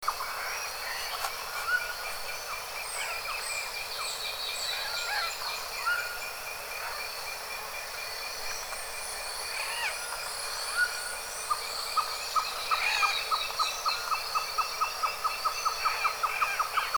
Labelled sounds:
Blue-headed Macaw (Primolius couloni)
- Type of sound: flight call
- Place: Purus River, Boca do Acre, State of Amazonas, Brazil
- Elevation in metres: 150
- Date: 2016-05-20 06:30
- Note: FCF01742 - Fonoteca Casa da Floresta